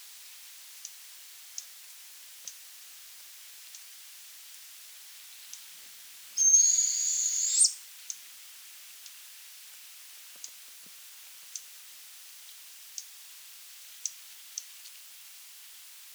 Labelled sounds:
Northern Hawk-Owl (Surnia ulula)